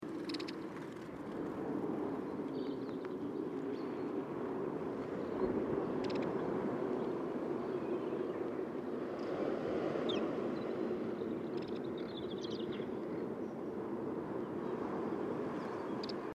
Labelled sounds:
Lapland Longspur (Calcarius lapponicus)
- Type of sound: call
- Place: Suffolk Coastal District (near Dunwich), Suffolk, England, United Kingdom
- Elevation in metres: 0
- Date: 2016-10-30 09:00